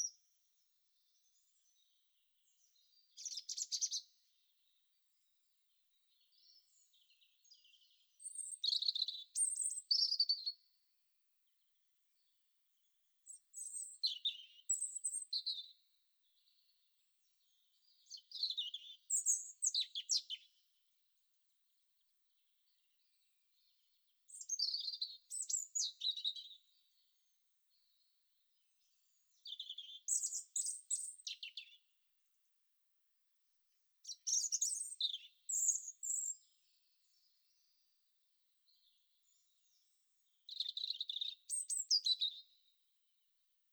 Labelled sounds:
European Robin (Erithacus rubecula)
- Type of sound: dawn song